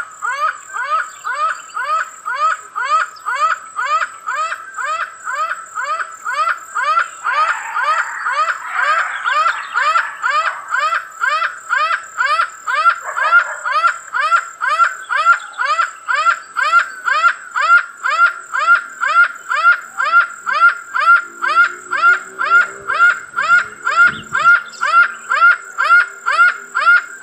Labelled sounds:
Laughing Falcon (Herpetotheres cachinnans)